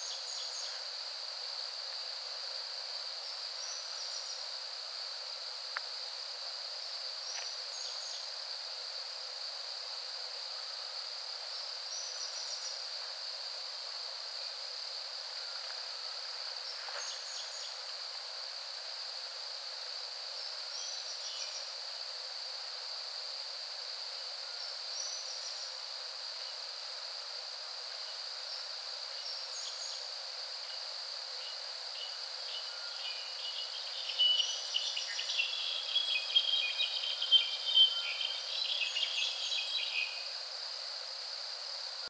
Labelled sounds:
Brown-backed Solitaire (Myadestes occidentalis)
- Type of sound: song